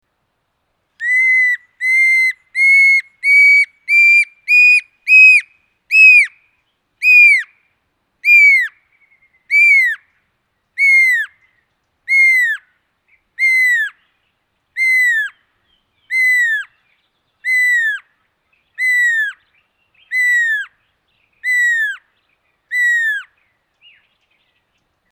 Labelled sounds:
Pearl-spotted Owlet (Glaucidium perlatum)
- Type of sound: song
- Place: Dawa River, Ethiopia
- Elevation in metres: 750
- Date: 2015-01-05 06:30